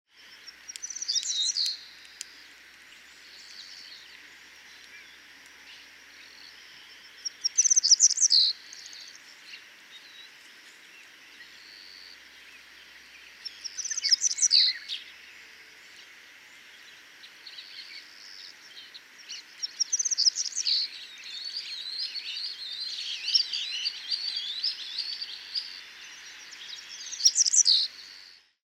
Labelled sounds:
Cinnamon-breasted Bunting (Emberiza tahapisi)
- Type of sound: song
- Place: Gibe gorge area, Ethiopia
- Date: 2015-12-20 9:00